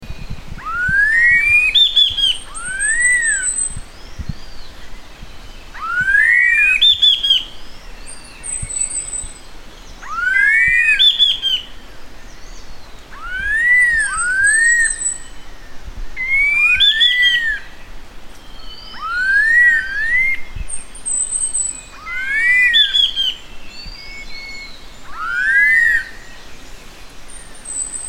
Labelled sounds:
Red-tailed Laughingthrush (Trochalopteron milnei)
- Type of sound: song
- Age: adult
- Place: Kuankuoshui Nature Reserve, Guizhou Province, China
- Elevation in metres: 1400
- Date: 2022-05-02 11:00